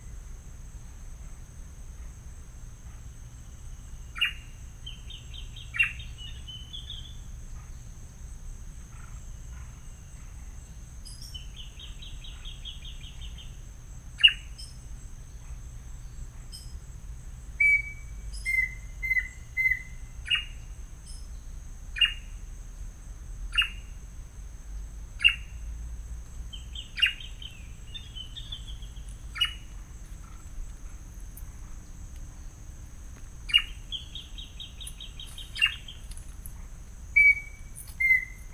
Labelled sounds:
Black-faced Antthrush (Formicarius analis)